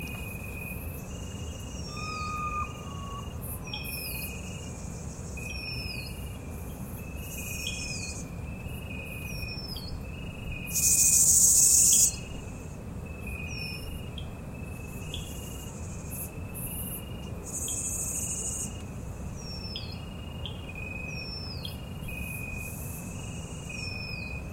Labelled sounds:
Common Potoo (Nyctibius griseus)
- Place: Paramo Belmira, Colombia
- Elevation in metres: 2600
- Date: 2009-06-09 18:30